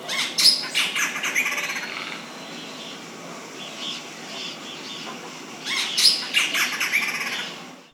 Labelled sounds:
Black-headed Saltator (Saltator atriceps)
- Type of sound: song
- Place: Xalapa Enríquez, Xalapa, Veracruz, Mexico
- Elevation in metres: 1400
- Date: 2016-05-22 07:30
- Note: Two birds perched. Periurban area near to Parque El Haya. Code: SaltatoratricepsElHAYA_2702